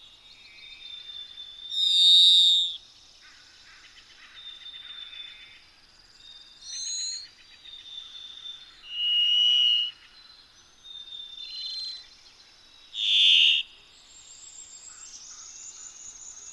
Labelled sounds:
Varied Thrush (Ixoreus naevius)
- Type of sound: song